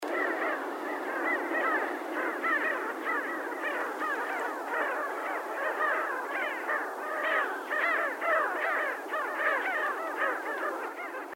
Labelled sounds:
Pin-tailed Sandgrouse (Pterocles alchata)
- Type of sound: call
- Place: Timoneda d'Alfés, Lleida, Catalonia, Spain
- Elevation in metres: 150
- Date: 2009-12-20 11:30
- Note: a wintering flock. c 100 birds